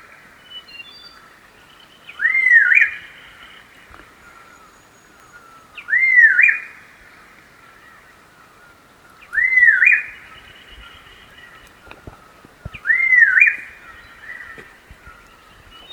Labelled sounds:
Assam Laughingthrush (Trochalopteron chrysopterum)
- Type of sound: song